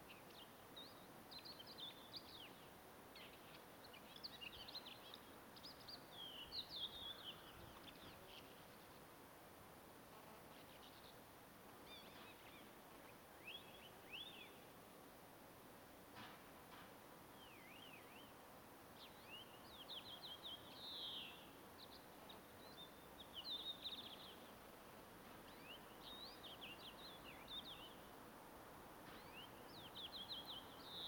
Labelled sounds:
Crested Lark (Galerida cristata)
- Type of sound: song